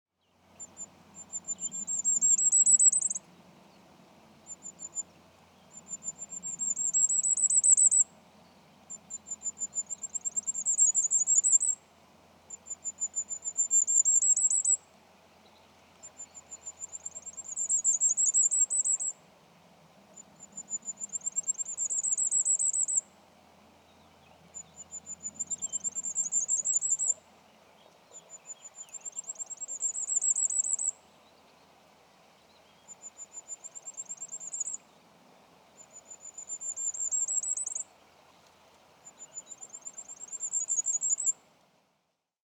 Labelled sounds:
Common Firecrest (Regulus ignicapilla)
- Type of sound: song
- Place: Valdurenque, Tarn, Occitanie, France
- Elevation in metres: 220
- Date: 2023-03-22 12:40